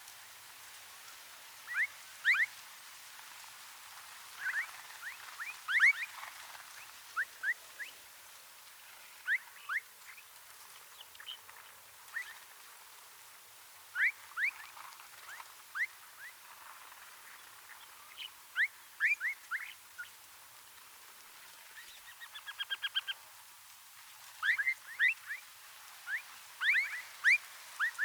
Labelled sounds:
Lark Bunting (Calamospiza melanocorys)